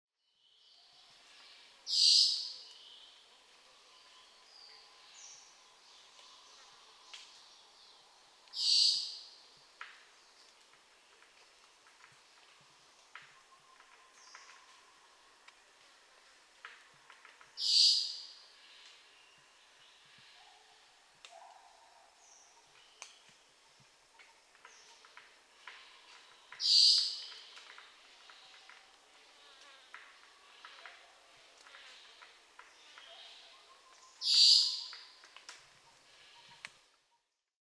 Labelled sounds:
Blue Whistling Thrush (Myophonus caeruleus)
- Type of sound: call
- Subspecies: caeruleus
- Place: Tambon Hin Tung, Amphoe Mueang Nakhon Nayok, Chang Wat Nakhon Nayok, Thailand
- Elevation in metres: 750
- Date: 2016-02-11 08:00